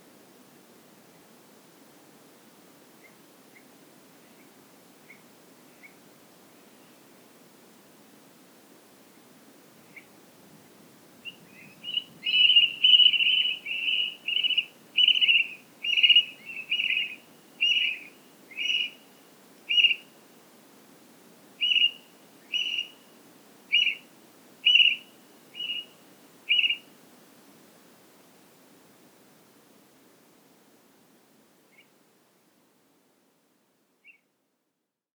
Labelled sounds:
Eurasian Stone-curlew (Burhinus oedicnemus)